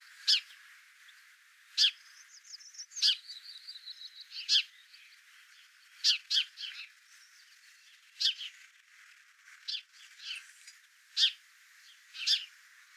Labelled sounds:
House Sparrow (Passer domesticus)
- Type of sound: call
- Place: Almere, Almere, Flevoland, Netherlands
- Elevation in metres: 0
- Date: 2014-04-21 14:51